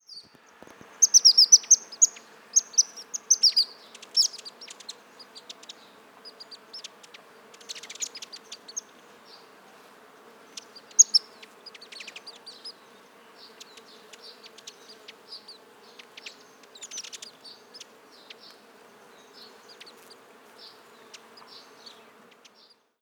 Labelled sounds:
Reunion Olive White-eye (Zosterops olivaceus)
- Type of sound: call
- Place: Cilaos, Arrondissement of Saint-Pierre, France
- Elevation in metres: 1200
- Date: 2017-09-28 13:45